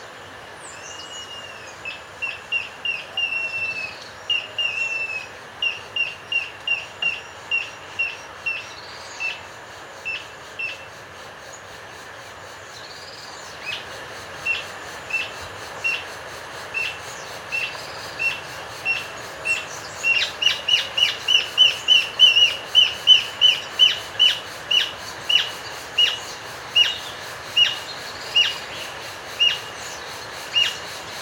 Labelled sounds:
Rufous-tailed Jacamar (Galbula ruficauda)
- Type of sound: call, song
- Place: Piedras, Tolima, Colombia
- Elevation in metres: 650
- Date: 2022-04-17 08:17